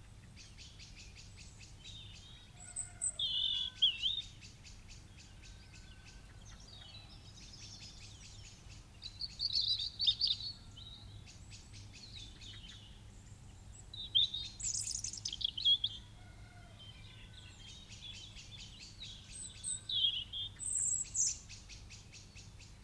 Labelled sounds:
European Robin (Erithacus rubecula)